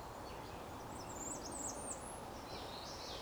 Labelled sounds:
Blackburnian Warbler (Setophaga fusca)
- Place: West Bush Lake Park (near Minneapolis), Hennepin County, Minnesota, United States
- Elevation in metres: 260
- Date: 2022-05-26 07:30